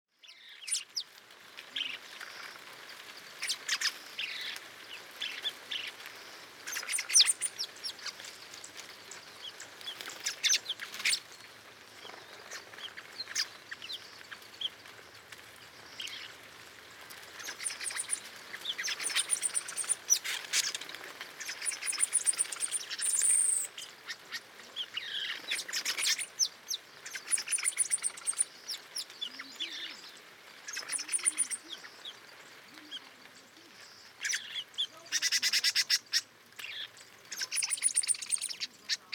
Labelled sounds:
Sakalava Weaver (Ploceus sakalava)
- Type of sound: call
- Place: La Mangrove, Toliara, Madagascar
- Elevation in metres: 0
- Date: 2015-11-07 17:40